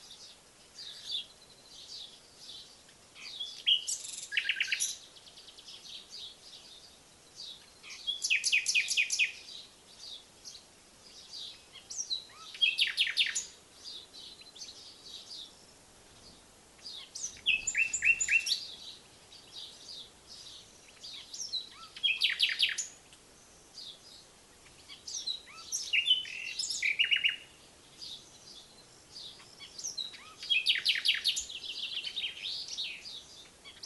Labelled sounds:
House Sparrow (Passer domesticus)